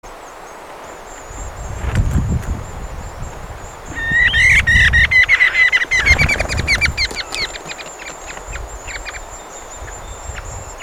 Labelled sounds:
Siberian Nuthatch (Sitta arctica)
- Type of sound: begging call, call
- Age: adult, nestling
- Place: Momskiy Natsional'nyy Ulus, Sakha Republic, Russian Federation
- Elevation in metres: 480
- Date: 2021-06-14 07:00